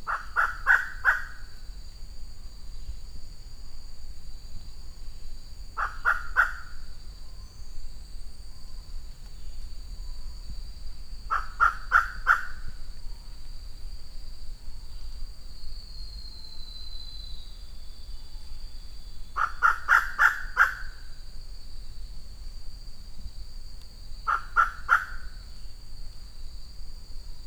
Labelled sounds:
Mountain Peacock-Pheasant (Polyplectron inopinatum)
- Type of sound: call